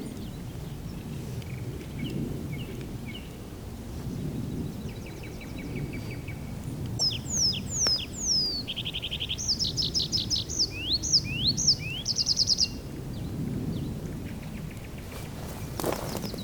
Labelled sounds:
Tree Pipit (Anthus trivialis)
- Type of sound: song